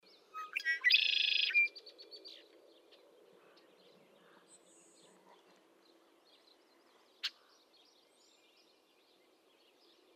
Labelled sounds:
Red-winged Blackbird (Agelaius phoeniceus)
- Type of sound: call, song
- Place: Maxwell Lake, Hinton, Alberta, Canada
- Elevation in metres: 1100
- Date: 2014-06-13 06:21